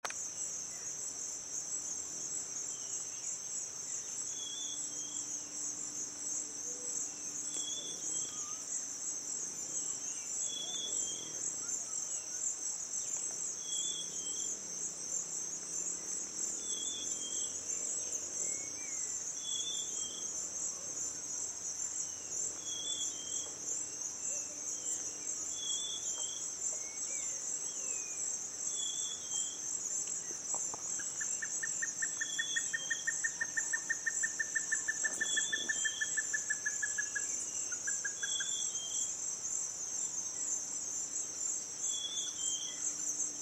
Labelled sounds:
Grey Tit-Flycatcher (Myioparus plumbeus)
- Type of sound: song
- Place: Dzalanyama Forest Reserve, Malawi
- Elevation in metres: 1200
- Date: 2019-11-11 17:30
- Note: The quiet, querulous song is given several times in the recording. Habitat was miombo woodland